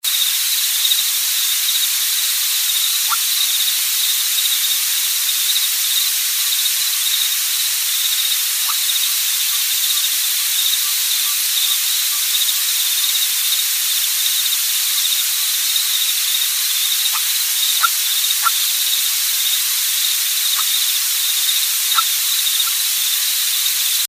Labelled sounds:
Common Poorwill (Phalaenoptilus nuttallii)
- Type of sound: call
- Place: Porter Canyon, Desatoya Range, Lander County, Nevada, United States
- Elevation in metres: 2100
- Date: 2017-06-07 00:30
- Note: Saw shadow pass over our tent and then bird landed on dirt road about 15ft from tent and began calling. Sagebrush steppe and medium density pinyon-juniper forest. Amplified and high pass filter with Audacity. Recorded on Olympus LS-P2